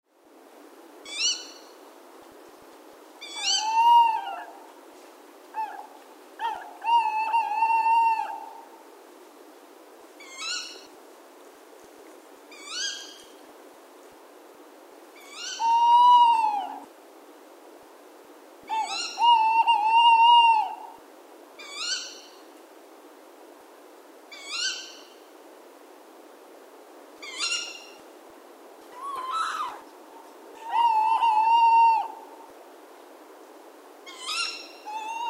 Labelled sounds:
Tawny Owl (Strix aluco)
- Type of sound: call, song
- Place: Oosterbeek Z, Wassenaar, ZH, Netherlands
- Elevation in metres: 1
- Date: 2011-08-15 21:30
- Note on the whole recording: Not sure wether it were two or three birds. Probably same as XC88328. [52.099, 4.338]